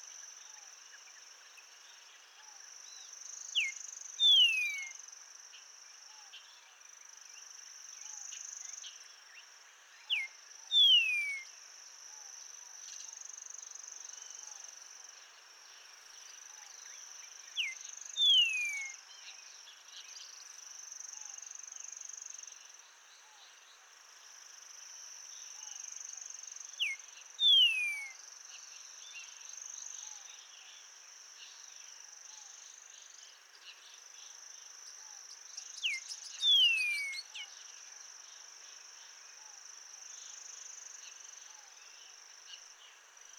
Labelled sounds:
Cinnamon-bellied Saltator (Saltator grandis)
- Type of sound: song